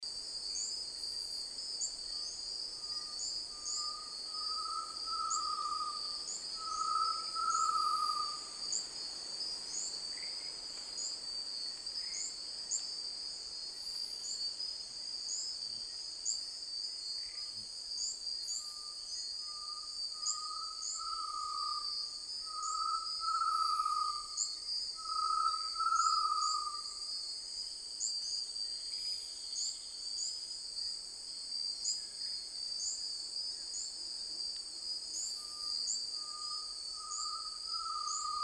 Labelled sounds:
Great Tinamou (Tinamus major)
- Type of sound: call
- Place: Altos del Torreón, Altos de Cerro Azul, Panama
- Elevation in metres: 800
- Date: 2011-05-09